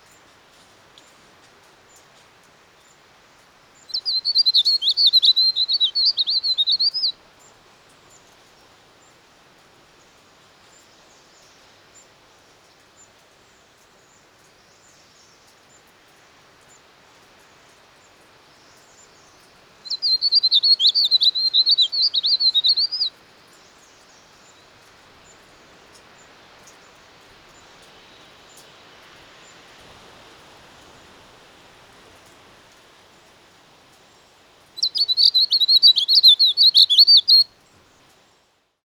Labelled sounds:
Verditer Flycatcher (Eumyias thalassinus)
- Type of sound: song